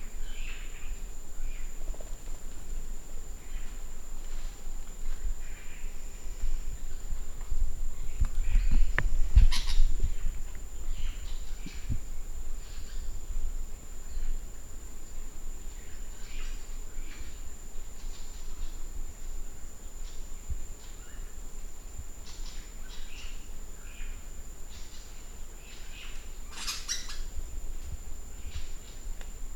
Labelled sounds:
Rarotonga Monarch (Pomarea dimidiata)